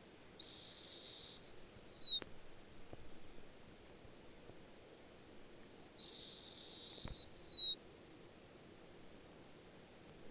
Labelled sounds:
Snowy Owl (Bubo scandiacus)